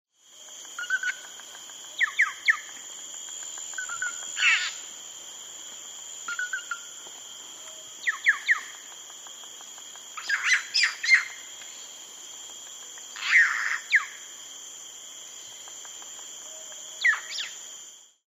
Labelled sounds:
Yellow-rumped Cacique (Cacicus cela)
- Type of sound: call
- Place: Sabanitas, Inirida, Guainia, Colombia
- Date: 2021-11-23 08:00